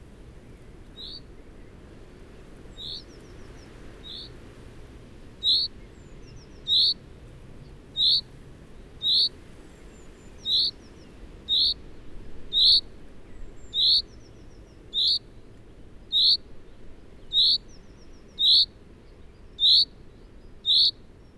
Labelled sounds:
Common Chaffinch (Fringilla coelebs)
- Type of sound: call, song
- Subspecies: coelebs
- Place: Ryedale District, (near Helperthorpe), North Yorkshire, England, United Kingdom
- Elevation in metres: 80
- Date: 2020-04-13 06:10